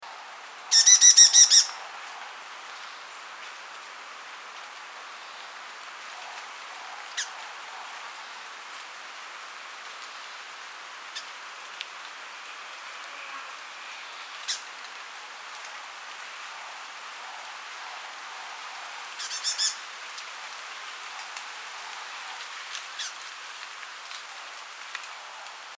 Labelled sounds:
Red-capped Forest Warbler (Artisornis metopias)
- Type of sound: call
- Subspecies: metopias
- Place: Magamba Forest, Mazumbai Forest Reserve, Tanga, Tanzania
- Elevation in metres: 1700
- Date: 2017-10-22 10:53
- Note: calls near a nest